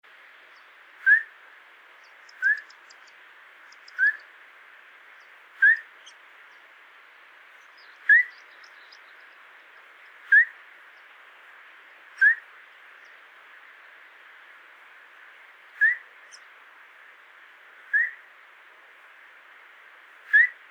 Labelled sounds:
Moustached Turca (Pteroptochos megapodius)
- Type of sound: call
- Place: PN Yerba Loca, Chile
- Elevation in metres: 2100
- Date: 2014-03-09 08:30